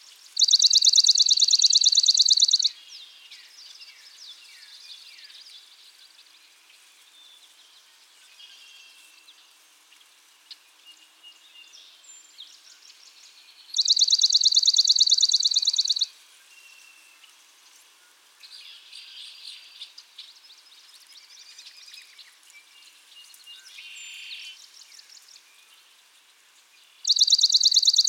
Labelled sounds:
Swamp Sparrow (Melospiza georgiana)
- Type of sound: song